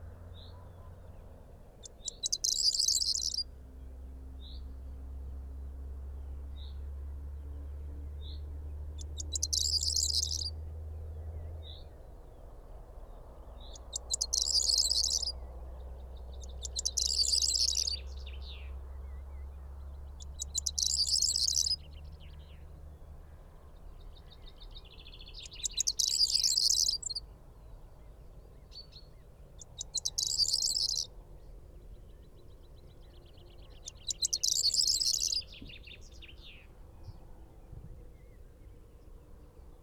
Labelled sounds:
Corn Bunting (Emberiza calandra)
- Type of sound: song